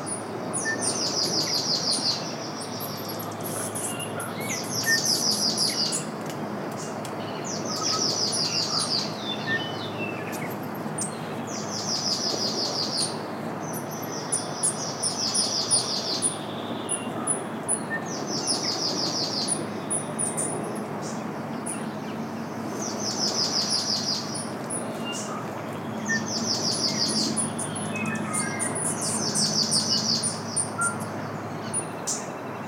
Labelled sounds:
Rifleman (Acanthisitta chloris)